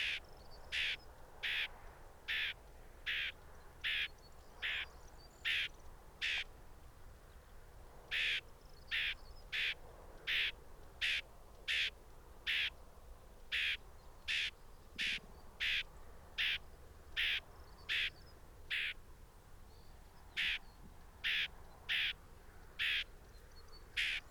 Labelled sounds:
Common Whitethroat (Curruca communis)
- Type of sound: call